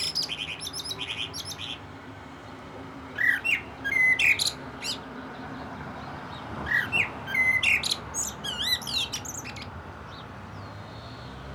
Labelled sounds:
Common Blackbird (Turdus merula)